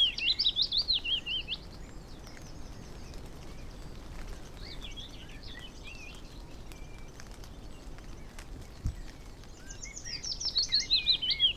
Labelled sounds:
Willow Warbler (Phylloscopus trochilus)
- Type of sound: song